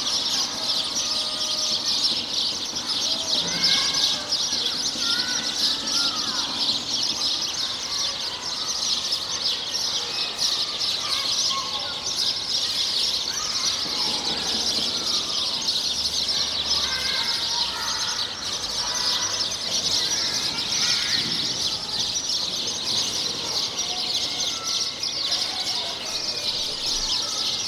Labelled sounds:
House Sparrow (Passer domesticus)